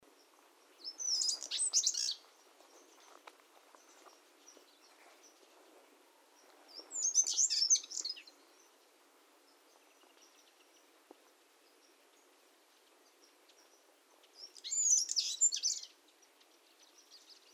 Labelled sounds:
Reunion Stonechat (Saxicola tectes)
- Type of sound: song
- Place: Roche Ecrite trail, Reunion NP, France
- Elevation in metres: 1400
- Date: 2007-11-12 13:30
- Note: Natural song of male